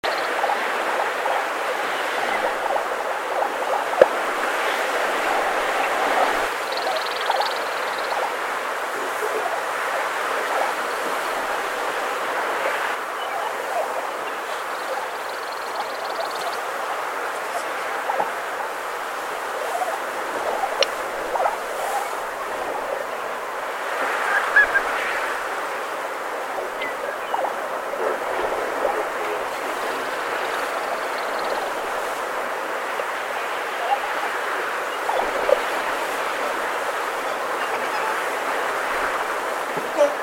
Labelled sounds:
Lesser Prairie Chicken (Tympanuchus pallidicinctus)
- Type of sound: display - but much wind noise etc
- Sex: male
- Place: Colorado (near Holly), Prowers County, Colorado (not exact location), United States
- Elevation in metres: 1000
- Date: 2015-04-19 18:18